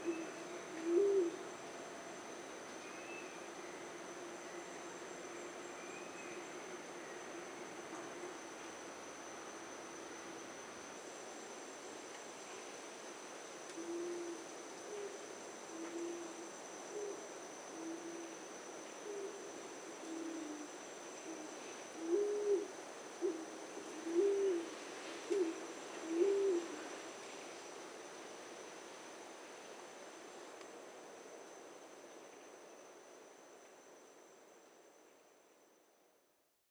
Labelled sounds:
Scaled Pigeon (Patagioenas speciosa)
- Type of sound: song